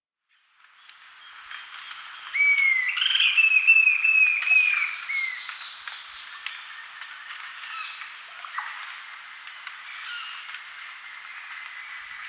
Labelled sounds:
Dusky-tailed Flatbill (Ramphotrigon fuscicauda)
- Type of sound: song
- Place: Pantiacolla Lodge, Madre de Dios, Peru
- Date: 2009-07-27 07:30
- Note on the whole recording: ID certainty 100%. (Archiv. tape 545 side A track 39 seq. A)